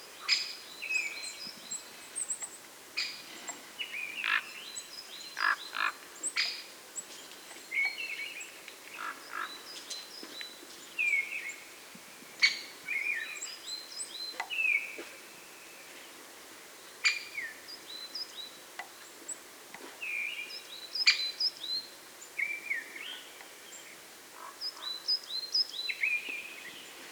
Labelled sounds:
Great Spotted Woodpecker (Dendrocopos major)
- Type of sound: call
- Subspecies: parroti
- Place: Quenza, Corse-du-Sud, Corse, France
- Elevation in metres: 1200
- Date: 2019-04-06 07:00